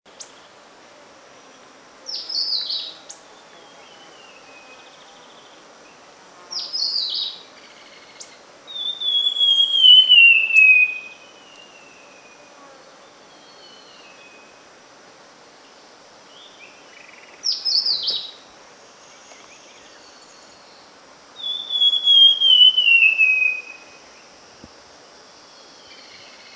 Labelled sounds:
Chestnut-headed Tesia (Cettia castaneocoronata)
- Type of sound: song
- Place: Mindat, Chin State, Myanmar
- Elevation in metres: 2500
- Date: 2018-04-04 09:00